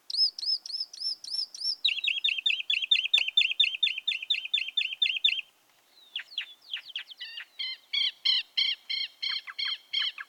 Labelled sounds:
Patagonian Mockingbird (Mimus patagonicus)
- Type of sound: song